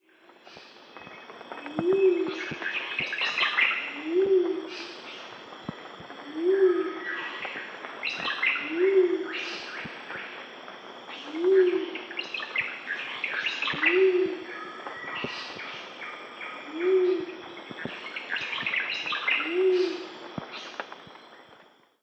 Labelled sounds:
Red-naped Fruit Dove (Ptilinopus dohertyi)
- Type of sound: call
- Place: Katikutana Selatan, Kabupaten Sumba Tengah, Nusa Tenggara Timur, Indonesia
- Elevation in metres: 440
- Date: 2016-04-20 09:30